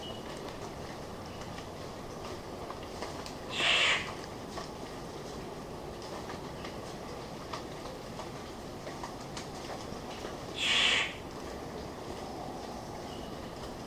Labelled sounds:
Victoria's Riflebird (Ptiloris victoriae)
- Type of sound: call
- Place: Cassowary House, Kuranda, Queensland, Australia
- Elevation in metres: 360
- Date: 2016-06-28 07:30
- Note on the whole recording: This adult male was waiting to be fed on the feeder, and this quiet version of the usual advertising call is given much more frequently, once every 10-15 secs as opposed to once every 90 seconds plus. You can also hear the rustle of the wings in flight at the very end